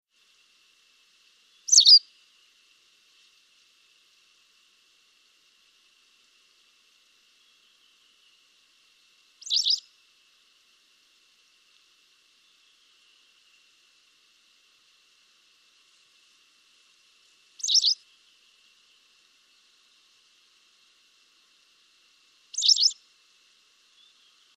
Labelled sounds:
White Wagtail (Motacilla alba)
- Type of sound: Call
- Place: Låktatjåkka station, Riksgränsen, Lappland, Sweden